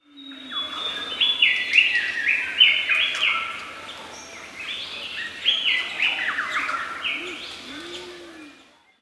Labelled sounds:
Grey Whistler (Pachycephala simplex)
- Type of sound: song
- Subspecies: simplex
- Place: Middle Point, Northern Territory, Australia
- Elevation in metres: 0
- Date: 2012-10-25 08:00